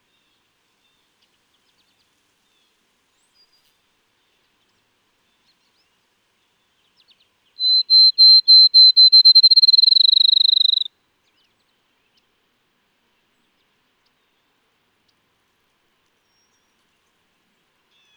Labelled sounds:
Field Sparrow (Spizella pusilla)
- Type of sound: song